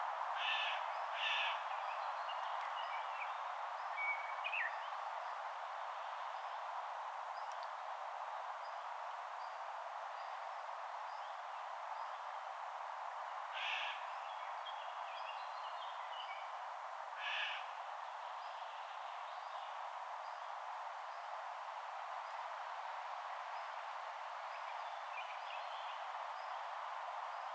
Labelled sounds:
Eurasian Jay (Garrulus glandarius)
- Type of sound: call
- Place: Fischach (near Augsburg), Schwaben, Bayern, Germany
- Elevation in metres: 500
- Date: 2016-06-15 17:00